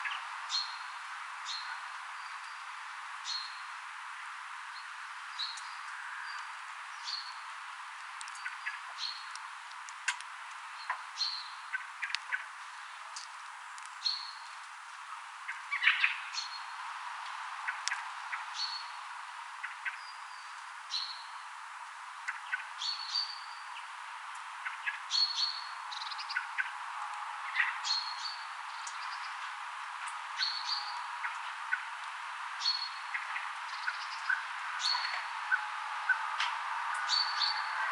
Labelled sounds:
Fieldfare (Turdus pilaris)
- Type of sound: call
- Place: Augsburg, Vogelmauer 13, Germany
- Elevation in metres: 480
- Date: 2016-01-16 10:00
- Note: in city-habitat; on my balcony...to neighbors-gardens -- sound was trapped